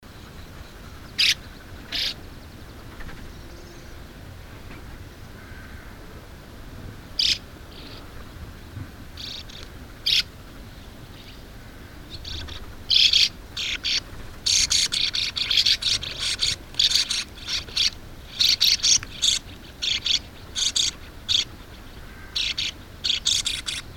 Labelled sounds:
Sand Martin (Riparia riparia)
- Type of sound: call, flight call
- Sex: female, male
- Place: Kilninver, Argyll and Bute, Scotland, United Kingdom
- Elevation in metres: 80
- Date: 2005-08-11 06:15
- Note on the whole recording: Sand martin colony soundscape ... no filtering ... parabolic on a tripod ... colony in a passing place on a single track road in a bank some 2m high